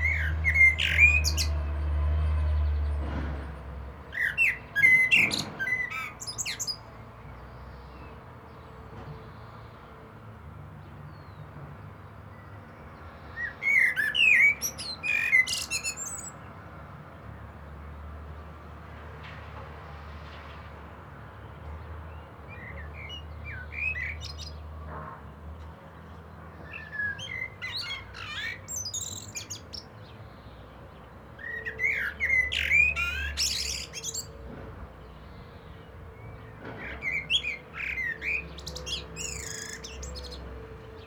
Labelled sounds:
Common Blackbird (Turdus merula)
- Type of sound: song